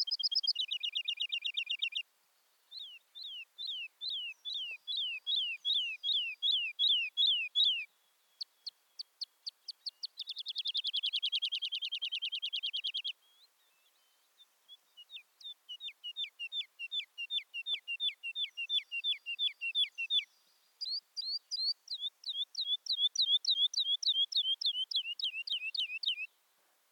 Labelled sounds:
Woodlark (Lullula arborea)
- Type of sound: song